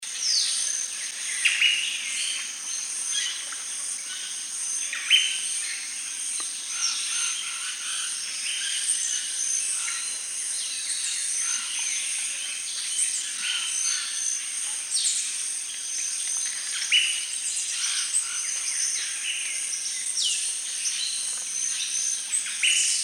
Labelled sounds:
Brownish Elaenia (Elaenia pelzelni)
- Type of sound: call
- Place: Ilha Marchantaria, south of Manaus, Brazil
- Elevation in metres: 10
- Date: 2001-07-08 07:00
- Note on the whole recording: Downstream end of island - flooded cecropias